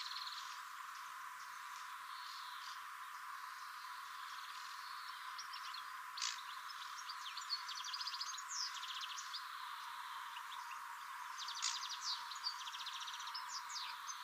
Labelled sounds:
Sedge Warbler (Acrocephalus schoenobaenus)